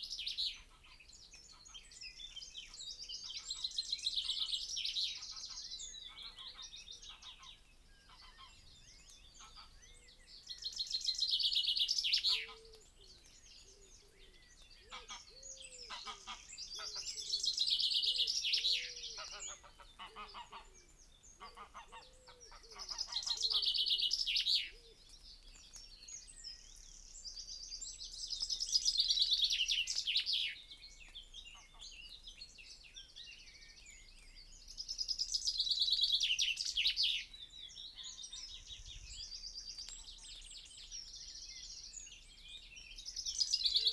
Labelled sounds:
Common Chaffinch (Fringilla coelebs)
- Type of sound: song